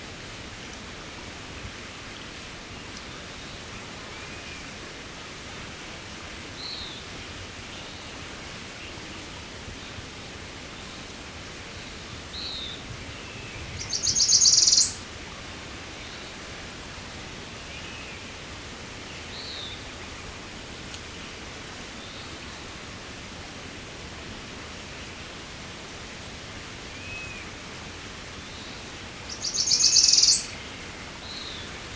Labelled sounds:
Tropical Parula (Setophaga pitiayumi)
- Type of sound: song